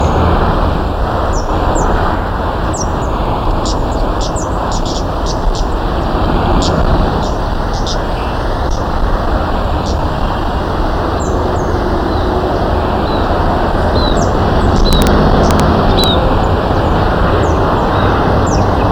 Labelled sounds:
Scarlet-headed Flowerpecker (Dicaeum trochileum)
- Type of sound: call
- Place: Suwung, Bali, Indonesia
- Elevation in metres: 1
- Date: 1997-08-16